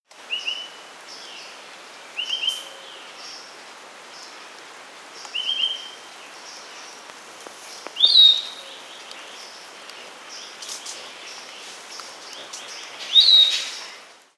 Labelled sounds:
Piratic Flycatcher (Legatus leucophaius)
- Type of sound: song
- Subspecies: leucophaius
- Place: Bosque de Don Gregorio, Vereda Caribabare, Tame, Arauca, Colombia
- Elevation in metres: 280
- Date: 2015-03-29 11:40
- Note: ID accurancy: 100%. Habitat: Second growth forest and Morichal. Distance to mic: 30 m. Tascam DR-100MKII. Reference: 150329_2218A